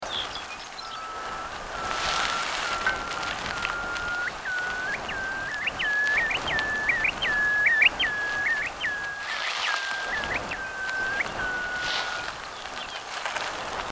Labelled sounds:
Bristle-thighed Curlew (Numenius tahitiensis)
- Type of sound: song
- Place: Nome-Kougarok Road, Nome, Alaska, United States
- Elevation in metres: 100
- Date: 2015-06-01 08:58